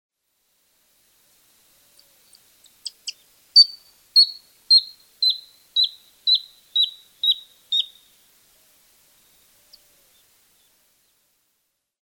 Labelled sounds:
Freckle-breasted Thornbird (Phacellodomus striaticollis)
- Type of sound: song
- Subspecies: striaticollis
- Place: Estancia El Potrero, Gualeguaychu, Entre Rios, Argentina
- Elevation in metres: 50